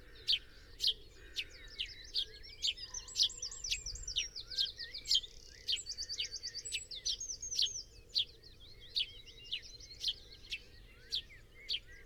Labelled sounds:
Eurasian Tree Sparrow (Passer montanus)
- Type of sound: call